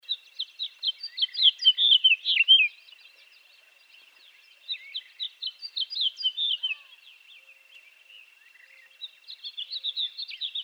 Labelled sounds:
House Finch (Haemorhous mexicanus)
- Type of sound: call, song, song at dawn
- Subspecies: frontalis
- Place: Portal, Arizona, United States
- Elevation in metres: 1400
- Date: 2015-06-12 04:49